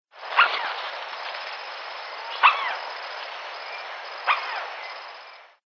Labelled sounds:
Bare-faced Curassow (Crax fasciolata)
- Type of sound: song
- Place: Reserva Guaycolec, Formosa, Argentina
- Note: female in captivity From Birds Sounds of Southern South America by Lopez-Lanus (2008)